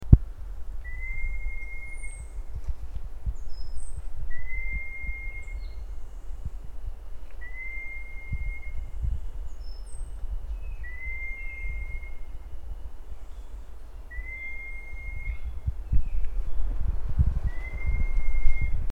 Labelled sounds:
Bicolored Antpitta (Grallaria rufocinerea)
- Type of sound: song
- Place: R. N. Rio Blanco, Caldas, Colombia
- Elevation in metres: 2800
- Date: 2008-02-10 17:50
- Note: No playback. Bird not seen. This should be the male's song